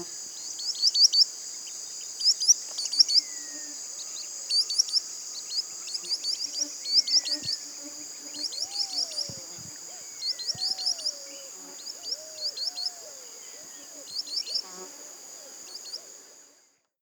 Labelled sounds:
Solitary Sandpiper (Tringa solitaria)
- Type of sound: flight call
- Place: Reserva Natural Palmarí, Rio Javarí, AM, Brazil
- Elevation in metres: 80
- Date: 2018-09-26 17:00